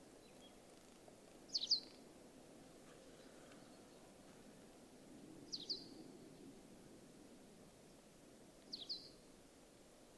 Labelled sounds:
White Wagtail (Motacilla alba)
- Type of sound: call
- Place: Alt Camp (near Querol), Tarragona, Catalunya, Spain
- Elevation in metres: 550
- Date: 2023-03-28 11:00